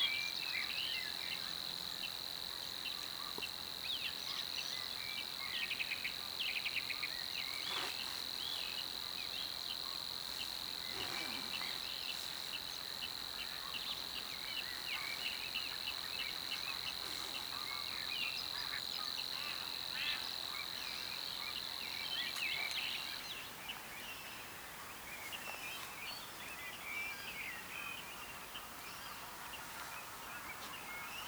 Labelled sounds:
Savi's Warbler (Locustella luscinioides)
- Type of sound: song